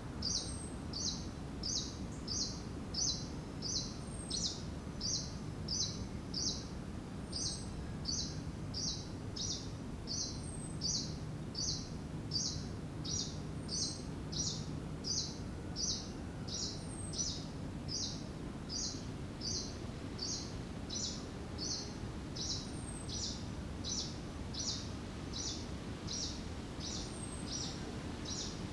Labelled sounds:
Greenish Warbler (Phylloscopus trochiloides)
- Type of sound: call